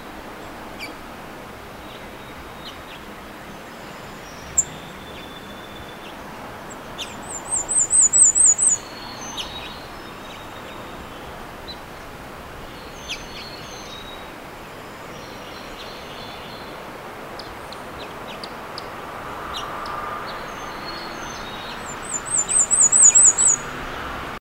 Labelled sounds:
Cape May Warbler (Setophaga tigrina)
- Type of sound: song